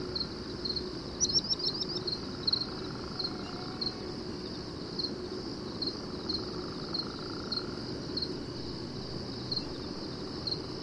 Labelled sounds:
Lichtenstein's Sandgrouse (Pterocles lichtensteinii)